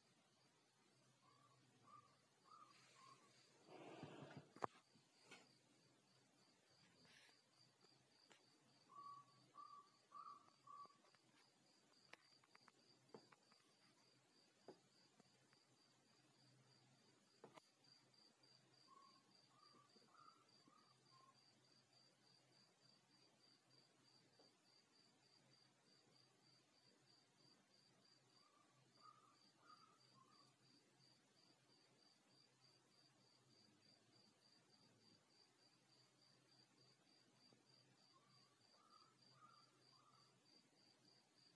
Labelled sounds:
Jungle Owlet (Glaucidium radiatum)
- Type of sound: call